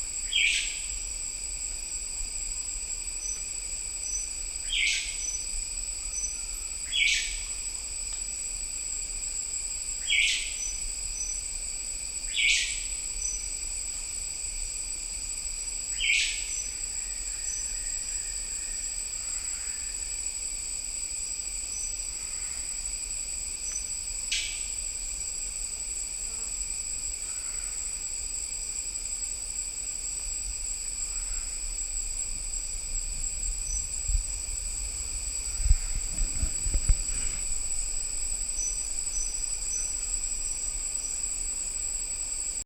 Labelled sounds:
Greater Melampitta (Megalampitta gigantea)
- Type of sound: Song